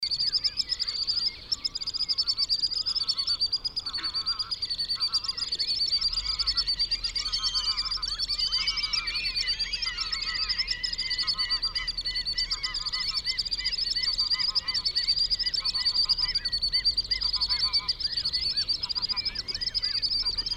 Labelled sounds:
Common Sandpiper (Actitis hypoleucos)
- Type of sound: call, flight call, song
- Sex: female, male
- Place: Dervaig, Argyll and Bute, Scotland, United Kingdom
- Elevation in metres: 0
- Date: 2008-04-21 06:27
- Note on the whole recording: Common sandpiper soundscape ... pair chasing around a lochan ... parabolic